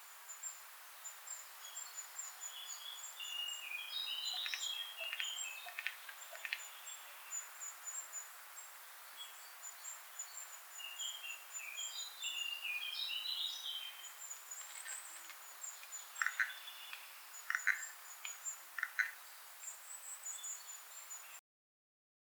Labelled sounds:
Carrion Crow (Corvus corone)
- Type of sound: call